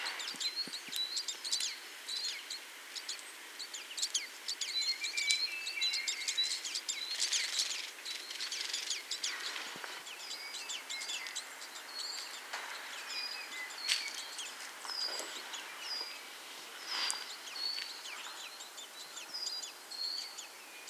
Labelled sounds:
Red Crossbill (Loxia curvirostra)
- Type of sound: alarm call, begging call, call, flight call, song
- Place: Quenza, Corse-du-Sud, Corse, France
- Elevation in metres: 1200
- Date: 2019-04-06 07:00